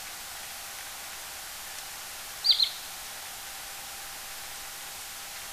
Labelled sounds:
Wood Sandpiper (Tringa glareola)
- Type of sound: nocturnal flight call
- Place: Saint-Vincent-sur-Jard, Vendée, Pays de la Loire, France
- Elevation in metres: 10
- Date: 2020-08-13 04:48